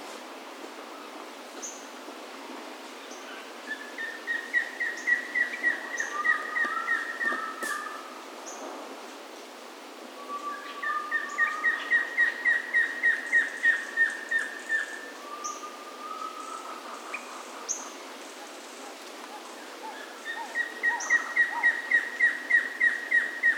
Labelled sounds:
Buff-throated Woodcreeper (Xiphorhynchus guttatus)
- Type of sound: song